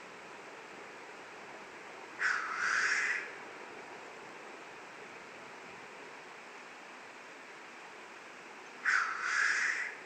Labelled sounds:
Black Grouse (Lyrurus tetrix)
- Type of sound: song